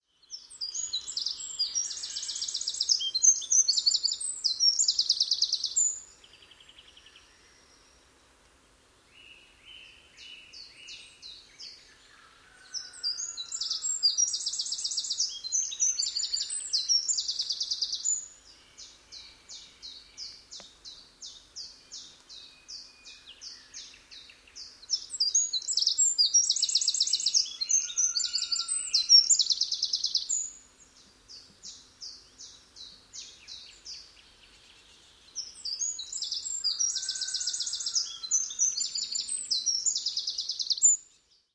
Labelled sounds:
Eurasian Wren (Troglodytes troglodytes)
- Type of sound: song
- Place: Vourey, France
- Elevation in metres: 190
- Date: 2006-04-25